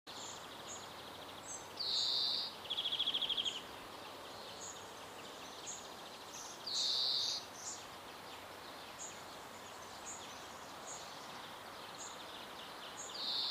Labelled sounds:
European Greenfinch (Chloris chloris)
- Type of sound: flight call, song
- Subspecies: aurantiiventris
- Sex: male
- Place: parque infanta elena, sevilla, andalucía, Spain
- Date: 2015-06-10
- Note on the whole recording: Pinar abierto poco saludable, con bastantes árboles enfermos o muertos. También un pequeño estanque con algunos algarrobos y árboles de ribera